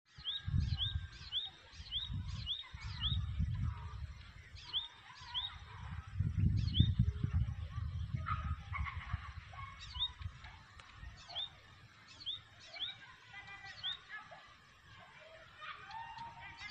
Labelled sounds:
Collared Sunbird (Hedydipna collaris)
- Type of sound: song
- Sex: female
- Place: Mandegee farm, oloitoktok, Kenya
- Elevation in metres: 1500
- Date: 2020-09-19 6:10
- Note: a bird singing near a female variable sunbird